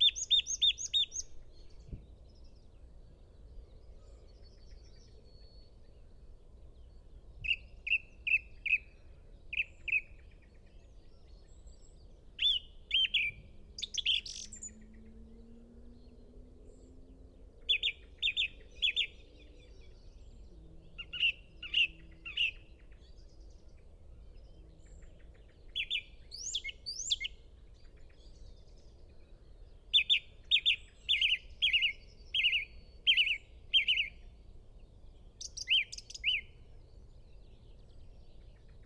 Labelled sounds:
Song Thrush (Turdus philomelos)
- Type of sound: song